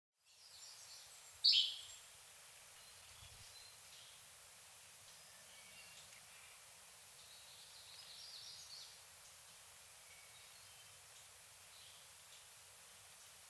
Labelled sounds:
Yellow-bellied Flycatcher (Empidonax flaviventris)
- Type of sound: call
- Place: Cutler Coast Unit Preserve, Cutler, Washington County, Maine, United States
- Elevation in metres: 30
- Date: 2012-05-23 13:07
- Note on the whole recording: from trail through spruce bog